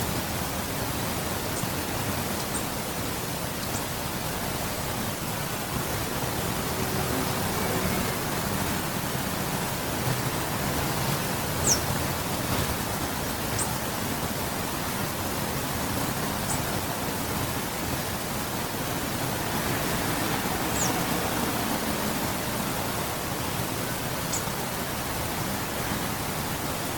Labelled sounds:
Coal Tit (Periparus ater)
- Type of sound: call
- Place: Arrondissement de Toulon (near Le Pradet), Var, Provence-Alpes-Côte d'Azur, France
- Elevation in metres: 40
- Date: 2021-12-26 16:32
- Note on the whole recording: Same bird as XC696452 Recorder (smartpone) in hand juste below the tree where the bird was. Probably scared of me, so not so vocal Normalized at -3 dB